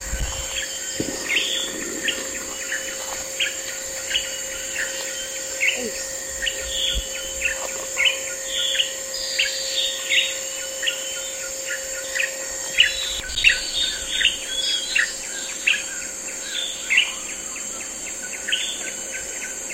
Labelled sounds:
Cream-vented Bulbul (Pycnonotus simplex)
- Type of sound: song
- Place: Jemaluang, Mersing, Johor, Malaysia
- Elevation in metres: 30
- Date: 2014-07-22 09:00